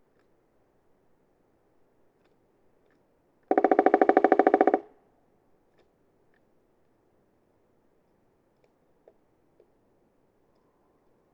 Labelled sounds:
Eurasian Three-toed Woodpecker (Picoides tridactylus)
- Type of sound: drumming